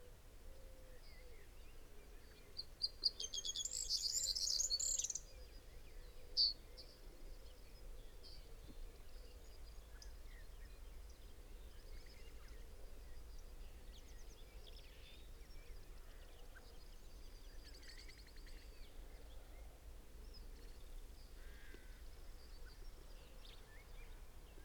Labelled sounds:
Corn Bunting (Emberiza calandra)
- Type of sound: song
- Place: Ryedale District, (near Helperthorpe), North Yorkshire, England, United Kingdom
- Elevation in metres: 90
- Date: 2021-07-07 06:16